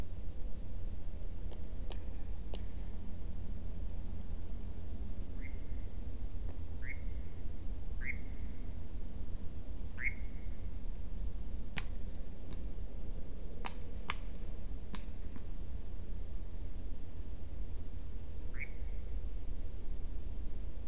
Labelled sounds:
European Nightjar (Caprimulgus europaeus)
- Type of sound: flight call
- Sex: male
- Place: Bishops Wood, near Chipnall, Shropshire/Staffordshire, England, United Kingdom
- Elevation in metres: 140
- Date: 2020-05-28 01:30
- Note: Flight call with wing clap